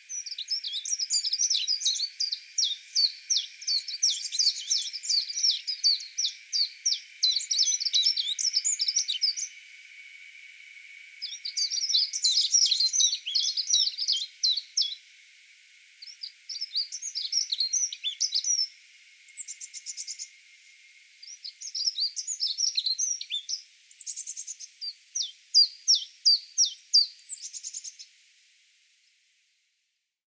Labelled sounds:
Common Chiffchaff (Phylloscopus collybita)
- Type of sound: song